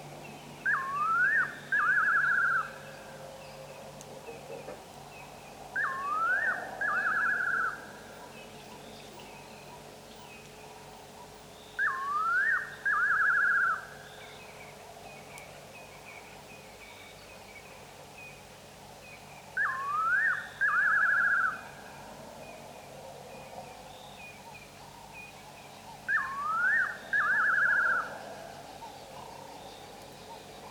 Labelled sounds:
Fiery-necked Nightjar (Caprimulgus pectoralis)
- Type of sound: call